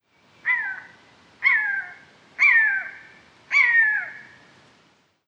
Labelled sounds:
Common Buzzard (Buteo buteo)
- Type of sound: call
- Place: Hössjö, Umeå, Västerbottens län, Sweden
- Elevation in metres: 80
- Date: 2022-07-03 19:00